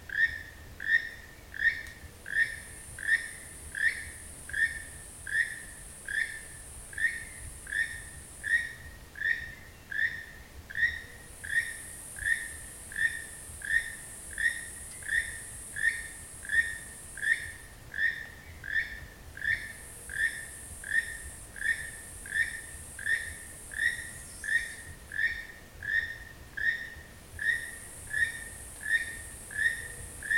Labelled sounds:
Keel-billed Toucan (Ramphastos sulfuratus)
- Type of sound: song